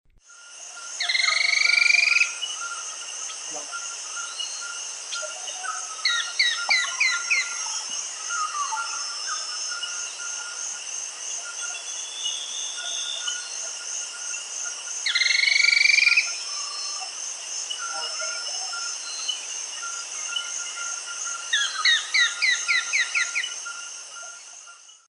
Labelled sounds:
Johannes's Tody-Tyrant (Hemitriccus iohannis)
- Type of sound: call, song
- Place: Pastaza: Kapawi area, left bank Río Pastaza, Ecuador
- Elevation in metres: 250